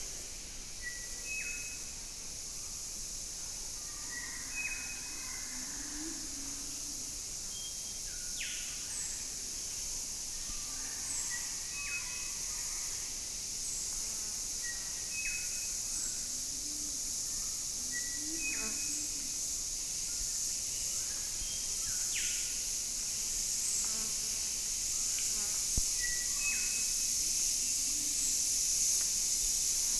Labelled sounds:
Bismarck Whistler (Pachycephala citreogaster)
- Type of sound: song
- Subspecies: citreogaster
- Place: Lunga, West New Britain Province, Papua New Guinea
- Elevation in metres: 150
- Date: 2015-04-18 09:30
- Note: Found in secondary forest of hilly area